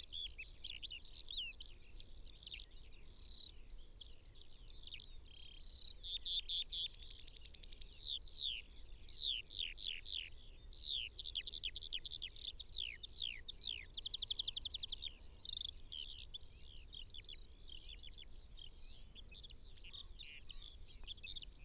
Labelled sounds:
Eurasian Skylark (Alauda arvensis)
- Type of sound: song